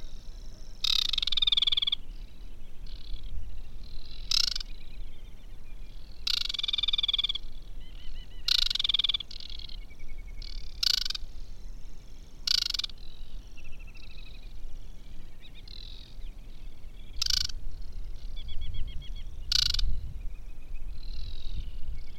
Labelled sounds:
Aquatic Warbler (Acrocephalus paludicola)
- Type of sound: song